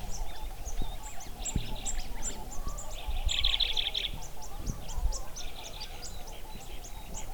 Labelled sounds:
Senegal Eremomela (Eremomela pusilla)
- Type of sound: call
- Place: Larabanga, West Gonja, Northern Region, Ghana
- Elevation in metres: 170
- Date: 2001-01-28 08:30
- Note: No modification. Near the village, but no exact location. The fine "tsip" calls were produced by the Eremomela